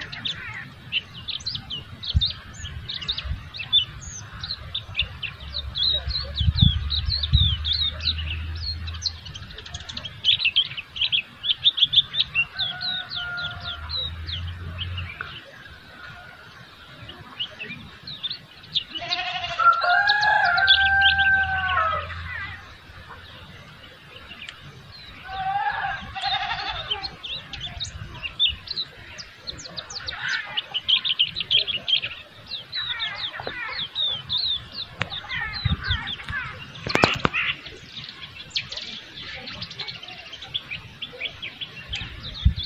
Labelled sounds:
Pale White-eye (Zosterops flavilateralis)